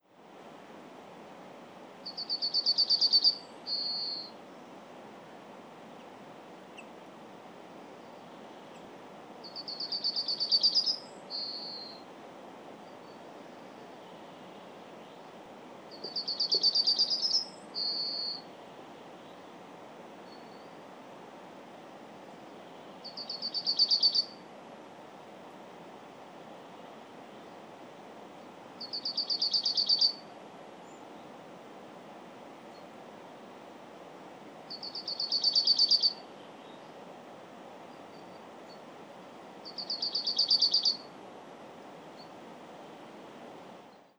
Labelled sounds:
Yellowhammer (Emberiza citrinella)
- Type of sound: song
- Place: Baggböle, Umeå, Västerbottens län, Sweden
- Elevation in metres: 10
- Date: 2017-04-14 08:30